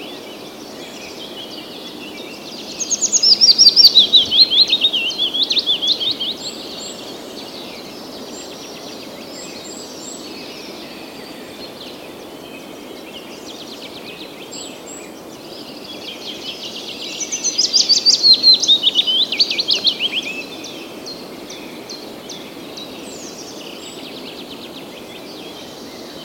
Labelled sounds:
Willow Warbler (Phylloscopus trochilus)
- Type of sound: song